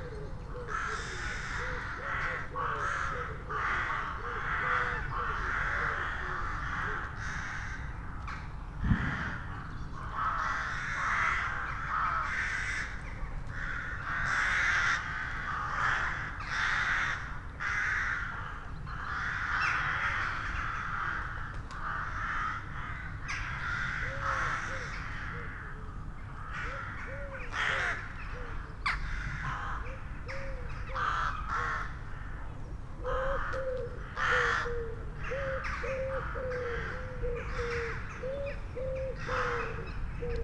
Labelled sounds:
Rook (Corvus frugilegus)